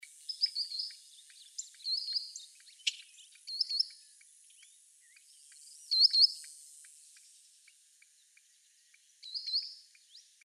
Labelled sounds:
Solitary Sandpiper (Tringa solitaria)
- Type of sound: call
- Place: Las Cabras, Álamos, Sonora, Mexico
- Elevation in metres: 300
- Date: 2018-07-22 18:06